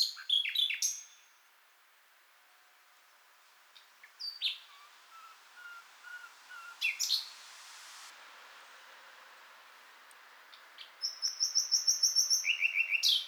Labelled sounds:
Common Nightingale (Luscinia megarhynchos)
- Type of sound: song